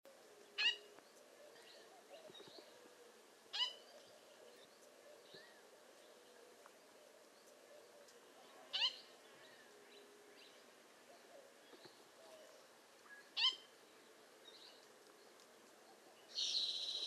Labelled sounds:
Streak-backed Oriole (Icterus pustulatus)
- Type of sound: call, song, day song
- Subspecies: microstictus
- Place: Parque La Colorada, Álamos, Sonora, Mexico
- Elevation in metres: 400
- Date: 2018-07-24 18:00